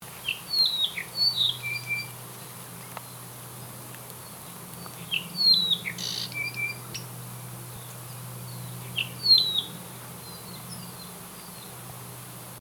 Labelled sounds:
Apapane (Himatione sanguinea)
- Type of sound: song
- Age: adult
- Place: Alakai Swamp Trail, Kauai County, Hawaii, United States
- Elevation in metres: 1200
- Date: 2023-12-29 08:30
- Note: About 10m away in ohia forest